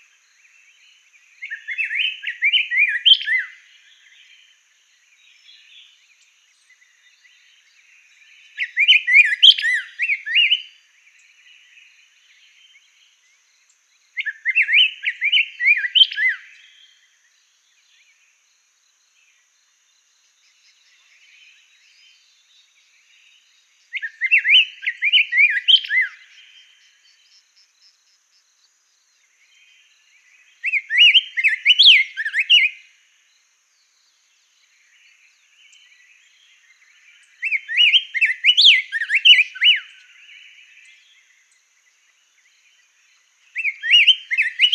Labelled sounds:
Yellow Grosbeak (Pheucticus chrysopeplus)
- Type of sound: song